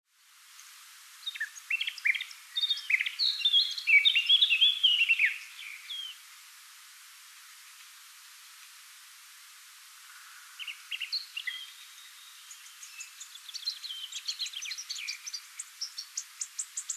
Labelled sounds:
Eurasian Blackcap (Sylvia atricapilla)
- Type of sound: song
- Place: Madonas novads, Vidzeme, Latvia
- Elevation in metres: 100
- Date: 2017-05-09 10:29
- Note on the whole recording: Recorded from Webcam Lesser spotted eagle (Mazais erglis) 2, Madonas novads, Vidzeme, Latvia